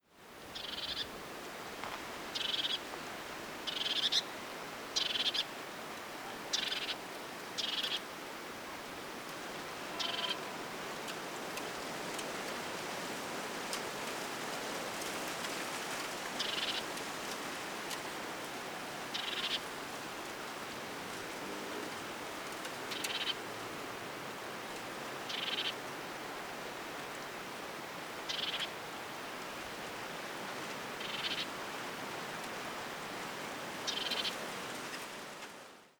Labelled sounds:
African Blue Tit (Cyanistes teneriffae)
- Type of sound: alarm call
- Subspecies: ultramarinus
- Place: Oasis de Midès, Tamerza, Tozeur, Tunisia
- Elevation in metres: 360
- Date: 2016-02-20 17:45